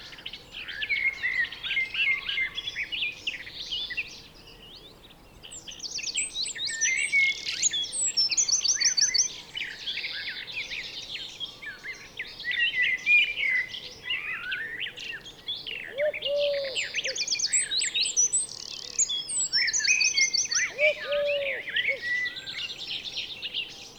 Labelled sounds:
Eurasian Collared Dove (Streptopelia decaocto)
- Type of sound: song